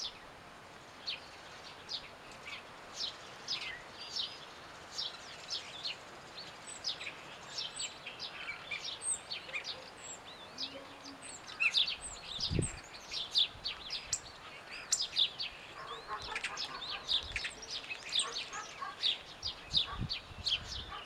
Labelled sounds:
Common Starling (Sturnus vulgaris)
- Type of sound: song